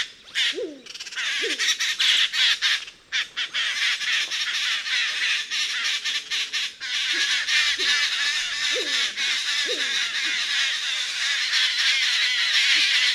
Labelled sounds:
San Blas Jay (Cyanocorax sanblasianus)
- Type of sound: call